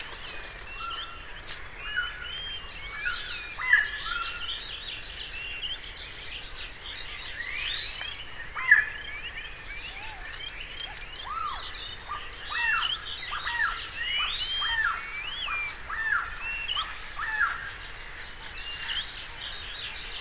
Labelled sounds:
Elegant Quail (Callipepla douglasii)
- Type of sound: song
- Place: Cerro de San Juan, Nayarit, Mexico
- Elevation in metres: 1000
- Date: 2002-04-06 07:30
- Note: ID certainty 100%. (Archiv. tape 147 side A track 18 seq. B)